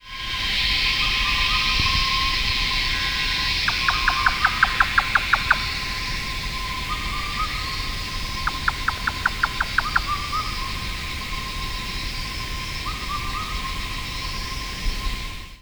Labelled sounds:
Grey Nightjar (Caprimulgus jotaka)
- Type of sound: song
- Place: Doi Inthanon National Park, KM 37.5, Thailand
- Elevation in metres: 1700
- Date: 1991-03-22